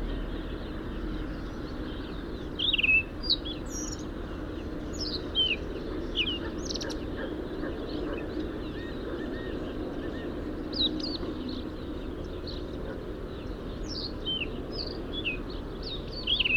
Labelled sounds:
Rufous-tailed Scrub Robin (Cercotrichas galactotes)
- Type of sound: song